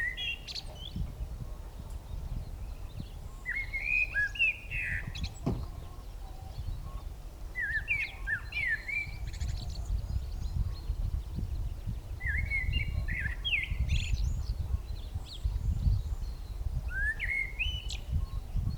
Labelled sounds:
Common Blackbird (Turdus merula)
- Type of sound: song